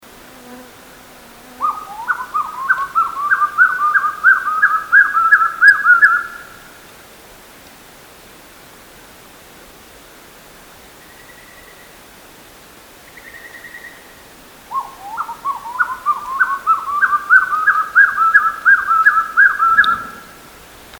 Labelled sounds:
Lyre-tailed Nightjar (Uropsalis lyra)
- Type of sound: song
- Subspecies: argentina
- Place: Valle Grande, Jujuy, Argentina
- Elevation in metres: 1600
- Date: 2017-09-29 20:00